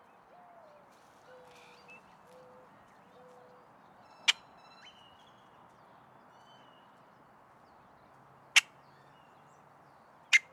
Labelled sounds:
Great-tailed Grackle (Quiscalus mexicanus)